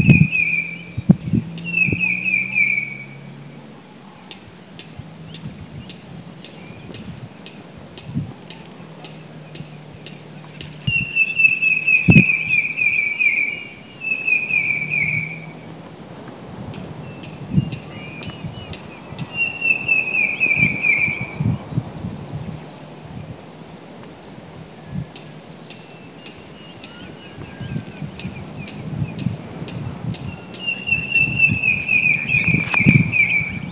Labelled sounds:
Red-crested Korhaan (Lophotis ruficrista)
- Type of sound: call
- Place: Fafung, North West, South Africa
- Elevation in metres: 1000
- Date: 2012-12-30 08:00
- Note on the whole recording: This is not the typical call for this species